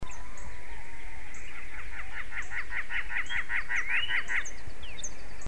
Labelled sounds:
Cactus Wren (Campylorhynchus brunneicapillus)
- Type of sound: song
- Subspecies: affinis
- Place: Punta Arena, Baja Sur, Mexico
- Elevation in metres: 10
- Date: 2007-03-21 08:10